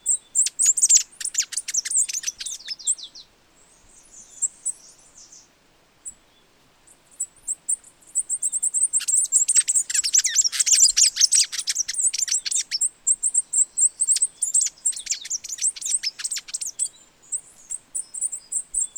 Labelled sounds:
Black-headed Hemispingus (Pseudospingus verticalis)
- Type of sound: song